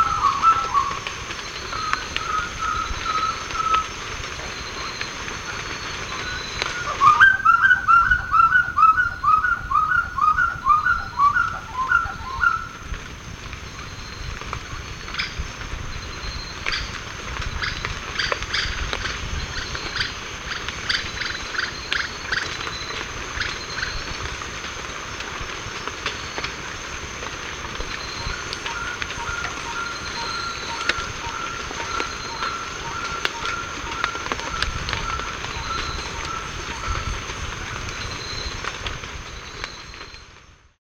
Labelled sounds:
Rufous-fronted Wood Quail (Odontophorus erythrops)
- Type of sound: song